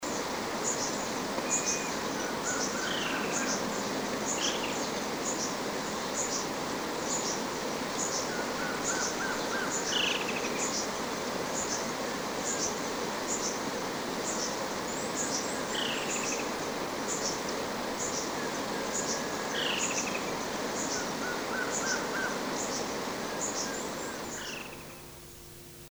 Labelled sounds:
Masked Trogon (Trogon personatus)
- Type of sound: call, song
- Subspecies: submontanus
- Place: Peru Cusco: 'Inca Trail' between Wynnawaynu and Machu Picchu, Peru
- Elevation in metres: 2550
- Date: 1983-07-11